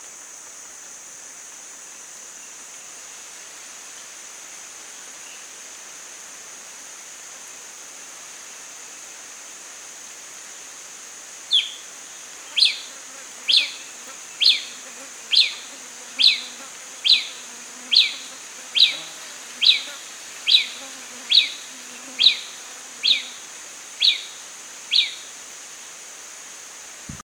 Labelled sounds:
Least Honeyguide (Indicator exilis)
- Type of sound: call